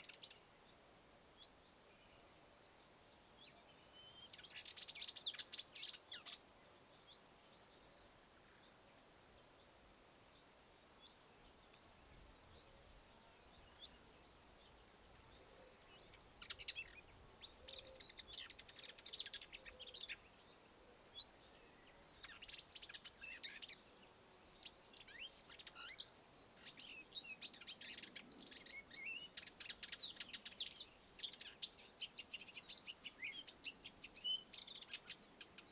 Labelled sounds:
Eastern Subalpine Warbler (Curruca cantillans)
- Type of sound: song